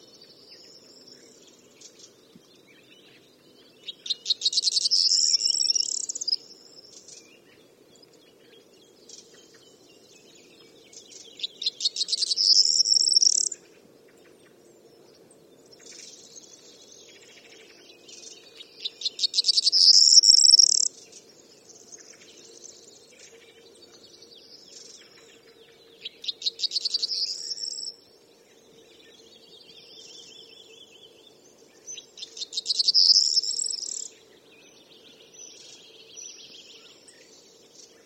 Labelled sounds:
Corn Bunting (Emberiza calandra)
- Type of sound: song